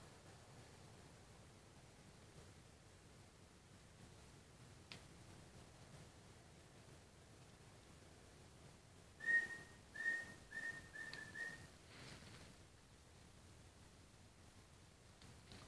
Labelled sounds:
Chestnut-naped Antpitta (Grallaria nuchalis)
- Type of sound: song